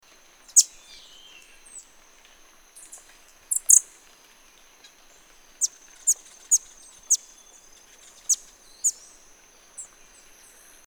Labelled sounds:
Yellow-green Tanager (Bangsia flavovirens)
- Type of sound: call
- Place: La Union Road, 6.5 km NW of Alto Tambo, Esmeraldas, Ecuador
- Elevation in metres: 680
- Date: 2011-07-31 07:30
- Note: natural vocalization; calls from one of a pair